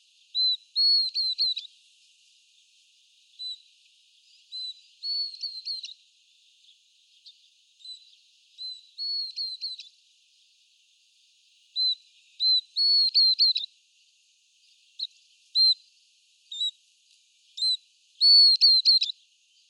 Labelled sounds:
Northern Beardless Tyrannulet (Camptostoma imberbe)
- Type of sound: song